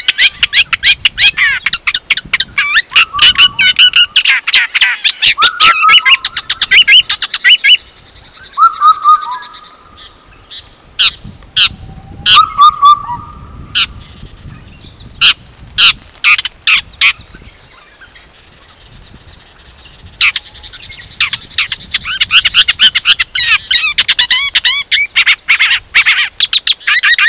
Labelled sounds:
Thick-billed Warbler (Arundinax aedon)
- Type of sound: song